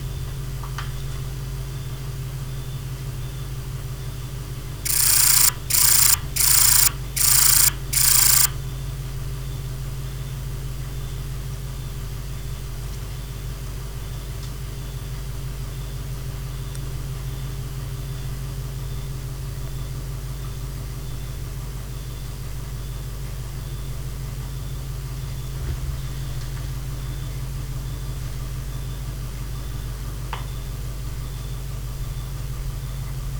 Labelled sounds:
Gavrogo Bush-cricket (Rhacocleis crypta)
- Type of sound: calling song